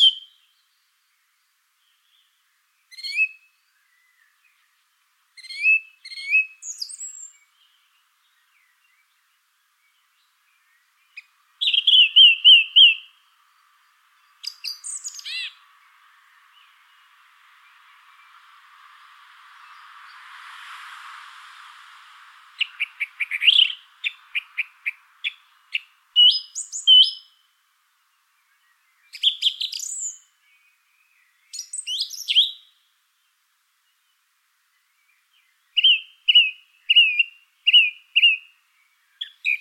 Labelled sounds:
Song Thrush (Turdus philomelos)
- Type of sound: song